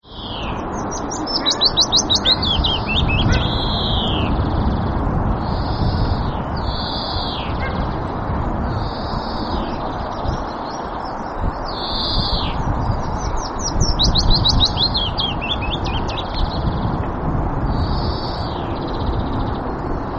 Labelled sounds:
Willow Warbler (Phylloscopus trochilus)
- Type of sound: song
- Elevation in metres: 10
- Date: 2021-04-11 11:42
- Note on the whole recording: one of many.. a fall of birds locally